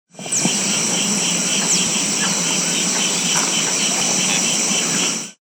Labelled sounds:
Band-rumped Swift (Chaetura spinicaudus)
- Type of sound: call
- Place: Manaus. INPA tower on ZF-2, Brazil
- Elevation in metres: 110
- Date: 2017-09-29 10:00